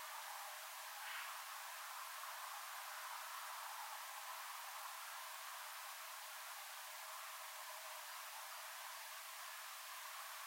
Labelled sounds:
Eurasian Jay (Garrulus glandarius)
- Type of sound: call